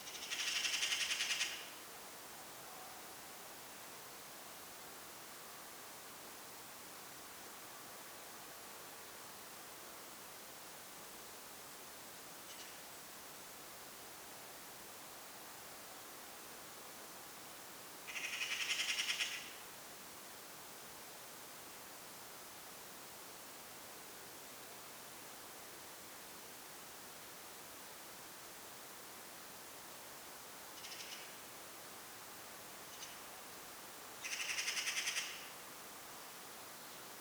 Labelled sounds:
Eurasian Magpie (Pica pica)
- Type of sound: call